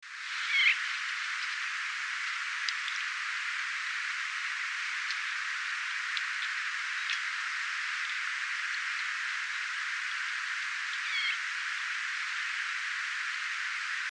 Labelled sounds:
Horned Grebe (Podiceps auritus)
- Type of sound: call
- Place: Columbia Point, North Portland, Multnomah County, Oregon, United States
- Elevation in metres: 10
- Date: 2019-01-01 13:08